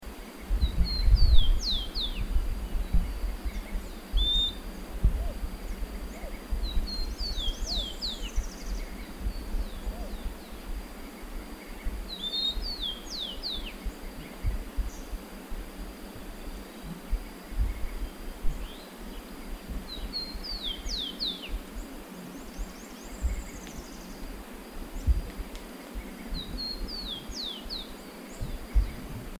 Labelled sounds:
Rufous-collared Sparrow (Zonotrichia capensis)
- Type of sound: song
- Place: Monte Alegre, Telêmaco Borba, Paraná, Brazil
- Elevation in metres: 850
- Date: 2011-10-12 06:30